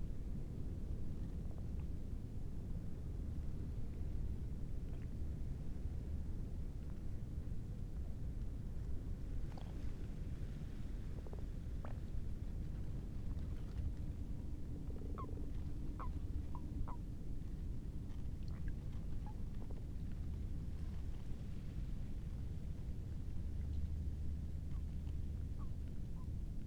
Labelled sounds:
Common Frog (Rana temporaria)
- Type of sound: advertisement call